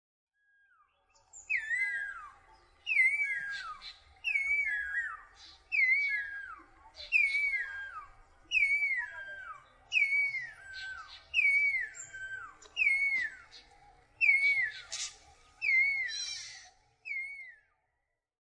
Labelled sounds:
Pearl-spotted Owlet (Glaucidium perlatum)
- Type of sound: call
- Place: Kombo North, West Coast Region, Gambia
- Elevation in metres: 10
- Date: 2016-03-04 08:30